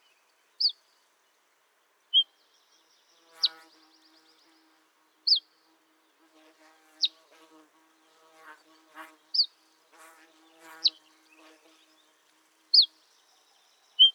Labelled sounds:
Ortolan Bunting (Emberiza hortulana)
- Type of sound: call
- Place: Antarut, Aragatsotn Province, Armenia
- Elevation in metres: 1800
- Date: 2007-05-26 11:00